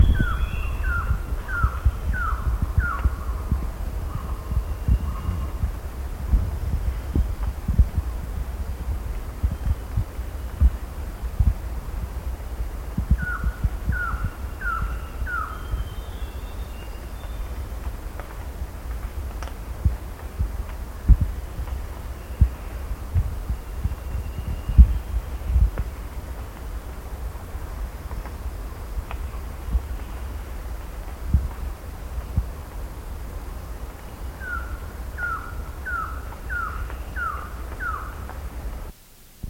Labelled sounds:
Red-headed Trogon (Harpactes erythrocephalus)
- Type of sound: jeep track ? song
- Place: Doi Inthanon, Km, Thailand
- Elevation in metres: 37
- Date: 1996-05-26